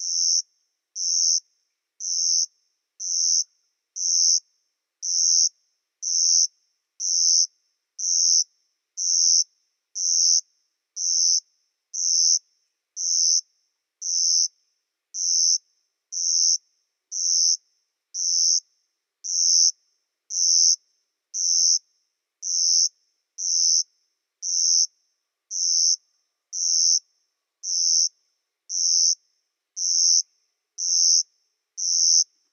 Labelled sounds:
Baikal Bush Warbler (Locustella davidi)
- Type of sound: song